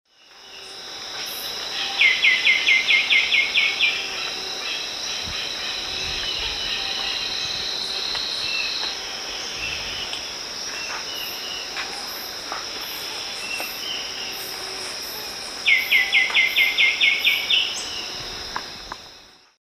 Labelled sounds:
White-winged Becard (Pachyramphus polychopterus)
- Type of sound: song
- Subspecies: tenebrosus
- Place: Napo: Río Hollín 17 road km NE Archidona, Ecuador
- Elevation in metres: 750